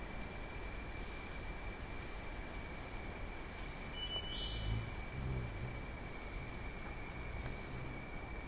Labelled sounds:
Grey-tailed Piha (Snowornis subalaris)
- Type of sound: song
- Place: Wildsumaco, 5km NW Guagua Sumaco, Napo, Ecuador
- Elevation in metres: 1400
- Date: 2012-08-24 08:18